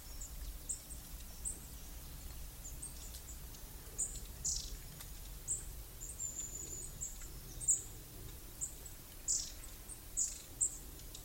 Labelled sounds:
Long-tailed Tit (Aegithalos caudatus)
- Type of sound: flight call